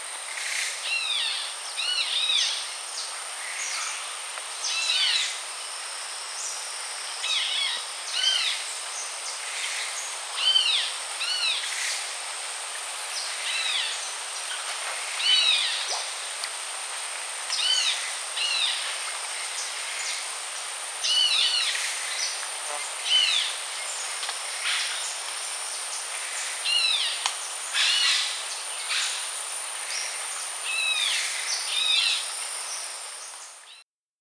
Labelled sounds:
Amazonian Streaked Antwren (Myrmotherula multostriata)
- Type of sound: call
- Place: Sani Lodge, Sucumbíos, Ecuador
- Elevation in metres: 240
- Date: 2019-07-03 10:30